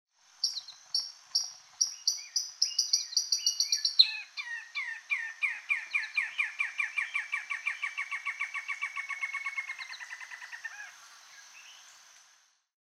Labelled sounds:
Green Malkoha (Ceuthmochares australis)
- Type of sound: song
- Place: Arusha National Park, Arusha, Tanzania
- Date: 2019-11-08 09:30